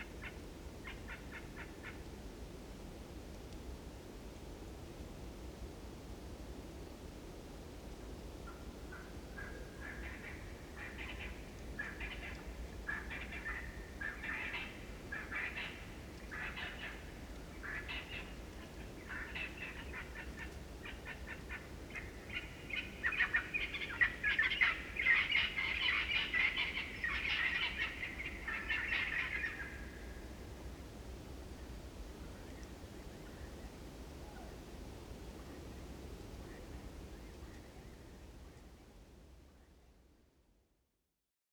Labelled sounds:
Natal Spurfowl (Pternistis natalensis)
- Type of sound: song